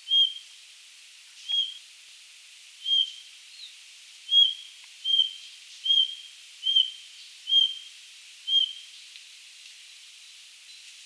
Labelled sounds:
Iringa Akalat (Sheppardia lowei)
- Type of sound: song